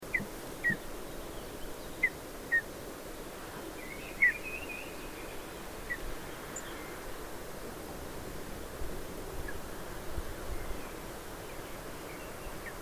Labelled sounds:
Lesser Spotted Eagle (Clanga pomarina)
- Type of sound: call alarm
- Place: Meadows near Ramata, Latvia
- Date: 2010-05-02 13:00
- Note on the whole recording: call alarm on White-tailed Eagle